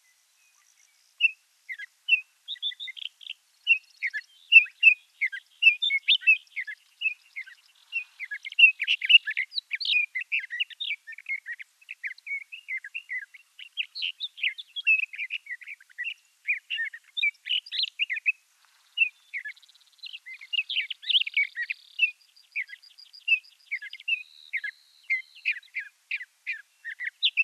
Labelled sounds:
Sage Thrasher (Oreoscoptes montanus)
- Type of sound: song